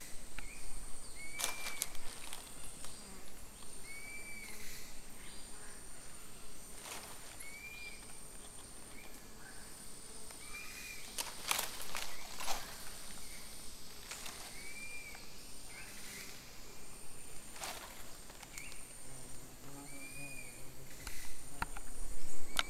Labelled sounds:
Dusky-capped Flycatcher (Myiarchus tuberculifer)
- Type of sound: call
- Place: Sinchichicta 1, Orellana, Ecuador
- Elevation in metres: 220
- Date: 2014-08-01 13:30